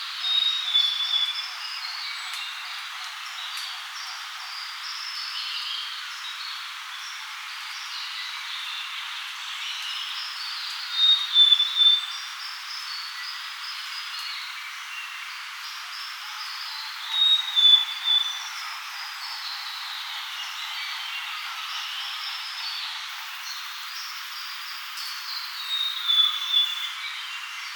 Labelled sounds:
Swynnerton's Robin (Swynnertonia swynnertoni)